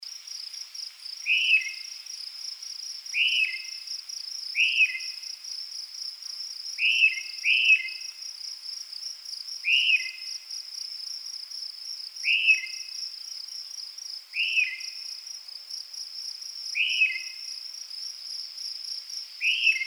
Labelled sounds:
Tufted Titmouse (Baeolophus bicolor)
- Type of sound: call, song
- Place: Wildcat Mountain WMA, Morris Co, NJ, United States
- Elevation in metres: 280
- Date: 2012-05-12 11:45
- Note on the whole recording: Natural vocalizations from a bird about 10-12m up in bigtooth aspen at edge of glade. First vocalization an unusual call, followed by more typical song-like vocalizations (announcement between the two removed)